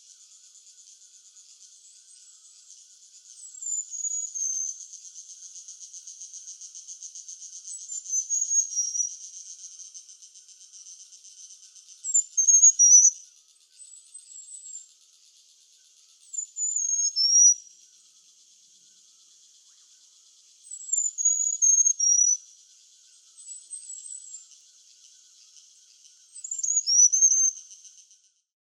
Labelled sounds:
Small Niltava (Niltava macgrigoriae)
- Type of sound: song